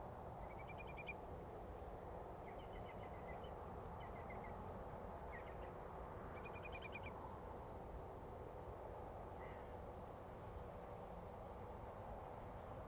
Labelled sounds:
Eurasian Whimbrel (Numenius phaeopus)
- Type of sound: flight call